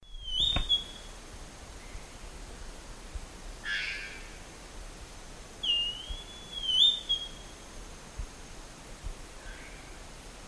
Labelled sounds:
Northern Schiffornis (Schiffornis veraepacis)
- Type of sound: song
- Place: Toro 1000 camp, Saslaya BOSAWAS, Nicaragua
- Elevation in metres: 1000
- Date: 2016-03-14 13:30
- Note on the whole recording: Recording not modified. Cloud primary forest. Understory